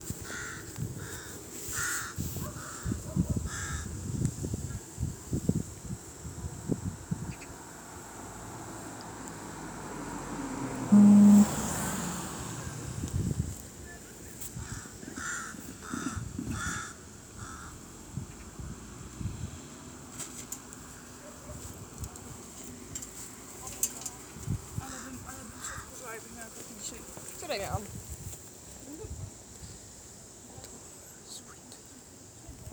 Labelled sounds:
Rook (Corvus frugilegus)
- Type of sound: call
- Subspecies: frugilegus
- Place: Gmina Kęty (near Kęty), Powiat oświęcimski, Małopolskie, Poland
- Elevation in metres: 280
- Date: 2023-11-02 13:27